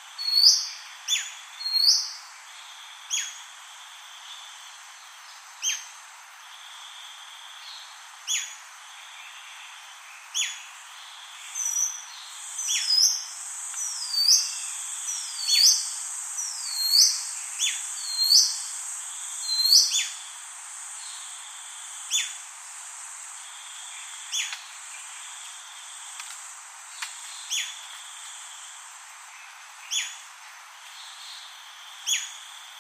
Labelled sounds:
Brazilian Laniisoma (Laniisoma elegans)
- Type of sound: song